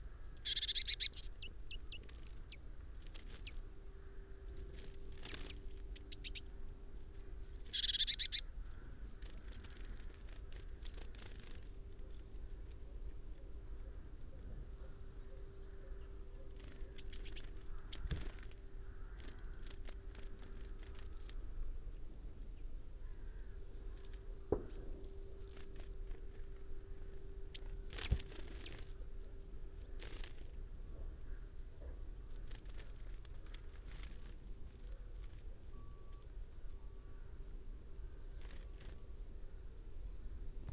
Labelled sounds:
Eurasian Blue Tit (Cyanistes caeruleus)